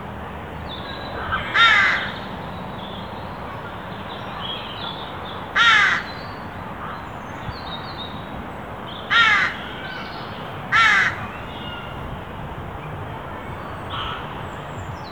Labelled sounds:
Rook (Corvus frugilegus)